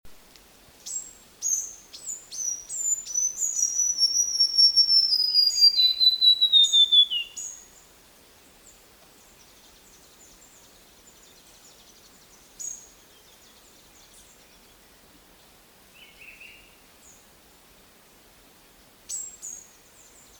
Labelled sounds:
White-rimmed Warbler (Myiothlypis leucoblephara)
- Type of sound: Song
- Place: Atibaia, SP, Brazil
- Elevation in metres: 950
- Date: 2012-09-03 0:45